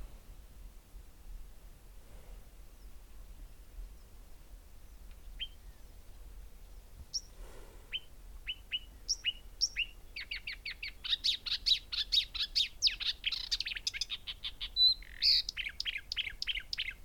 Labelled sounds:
Marsh Warbler (Acrocephalus palustris)
- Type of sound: song